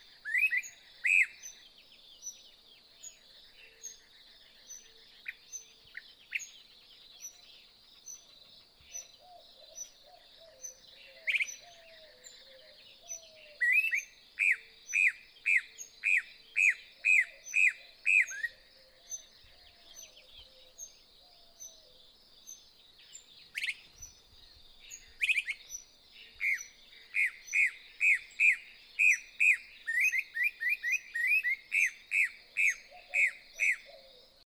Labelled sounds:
Brown-crested Flycatcher (Myiarchus tyrannulus)